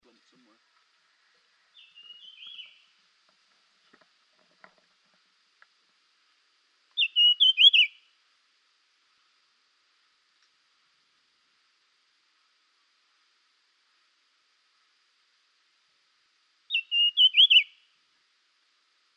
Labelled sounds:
Dusky Fulvetta (Schoeniparus brunneus)
- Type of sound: song
- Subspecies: weigoldi
- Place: Wannian Temple, Emei Shan, Leshan Shi, Sichuan Sheng, China
- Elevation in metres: 1500
- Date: 2007-06-21 15:00